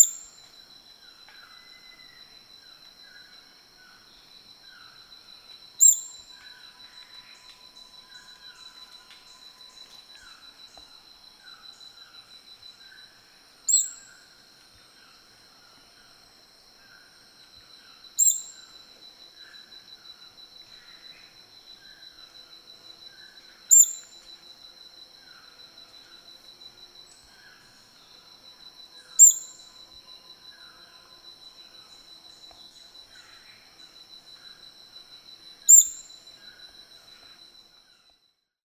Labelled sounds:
Scarlet-breasted Fruiteater (Pipreola frontalis)
- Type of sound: call